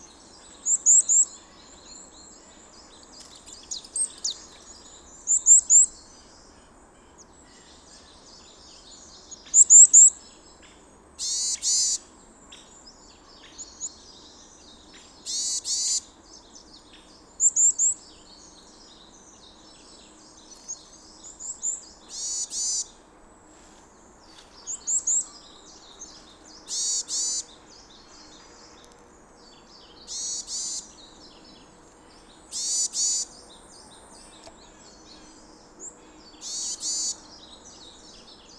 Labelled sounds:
Varied Tit (Sittiparus varius)
- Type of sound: call
- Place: Wolpyeong-dong area, West Daejeon, South Korea
- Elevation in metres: 80
- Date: 2014-04-23 10:00
- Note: Pair courting